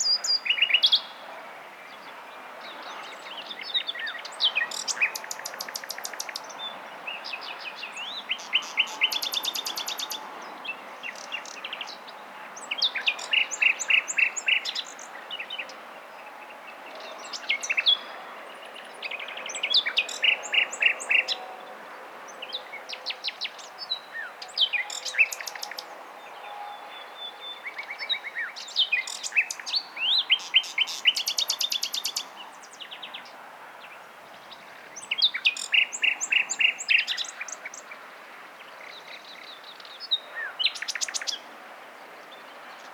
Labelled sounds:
Common Nightingale (Luscinia megarhynchos)
- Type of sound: song